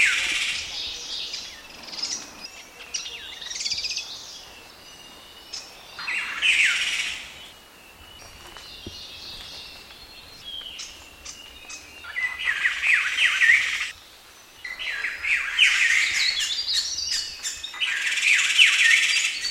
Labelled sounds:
Malia (Malia grata)
- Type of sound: call
- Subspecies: stresemanni
- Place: Lore Lindu National Park, Sulawesi, Indonesia
- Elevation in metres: 1900
- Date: 2013-09-28 10:30